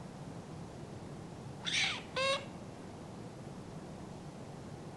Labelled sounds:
Eurasian Teal (Anas crecca)
- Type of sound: nocturnal flight call
- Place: Ballyvoge, Cork, County Cork, Ireland
- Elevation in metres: 50
- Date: 2022-03-13 02:30